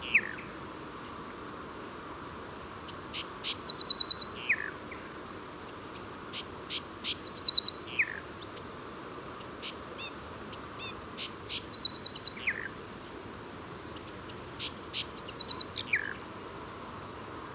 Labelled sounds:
Brown Thornbill (Acanthiza pusilla)
- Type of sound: song